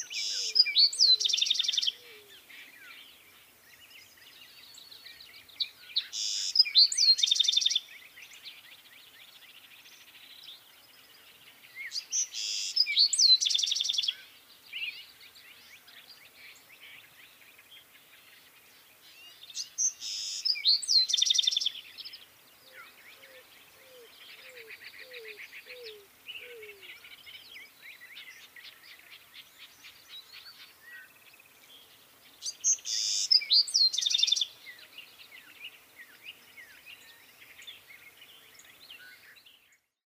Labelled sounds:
Bewick's Wren (Thryomanes bewickii)
- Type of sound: song